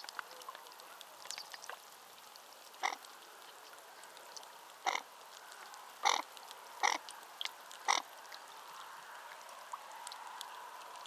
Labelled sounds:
Barrow's Goldeneye (Bucephala islandica)